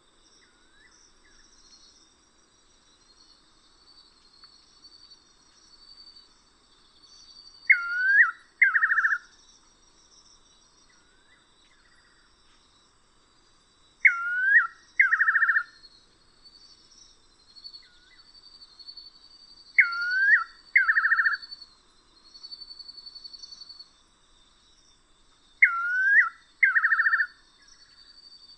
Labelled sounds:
Black-shouldered Nightjar (Caprimulgus nigriscapularis)